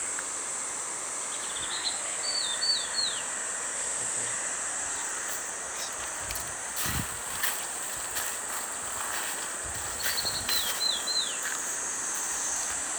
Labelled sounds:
Vinous-throated Parrotbill (Sinosuthora webbiana)
- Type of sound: song
- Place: Beijing, Yanhecheng, China
- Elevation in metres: 380
- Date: 2023-07-19 15:35
- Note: Small, active passerine not seen well next to the Yong Ding river. Daurian Redstart nearby